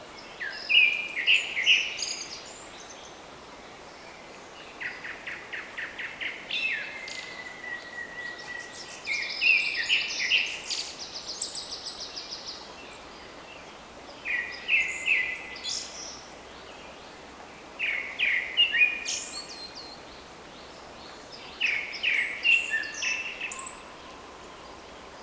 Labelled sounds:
Grey-backed Thrush (Turdus hortulorum)